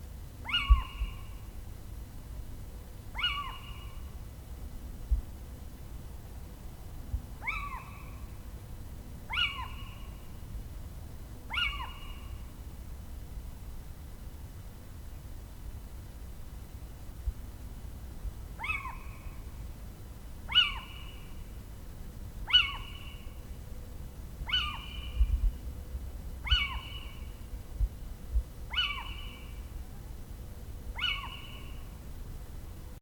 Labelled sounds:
Little Owl (Athene noctua)
- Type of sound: song